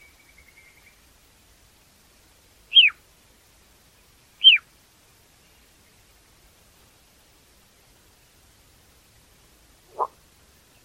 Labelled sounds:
Little Ringed Plover (Charadrius dubius)